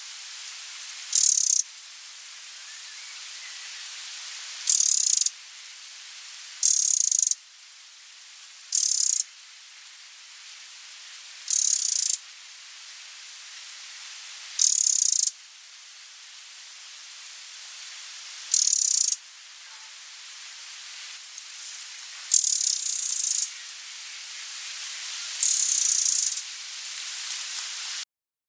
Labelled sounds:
Eurasian Wren (Troglodytes troglodytes)
- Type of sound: alarm call
- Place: Pléhédel, Côtes-d'Armor, Bretagne, France
- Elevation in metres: 90
- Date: 2020-07-20 15:00